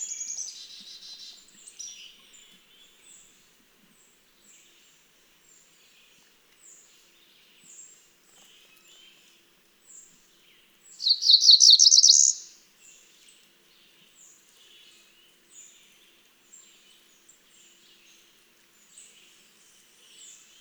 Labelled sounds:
Cerulean Warbler (Setophaga cerulea)
- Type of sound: song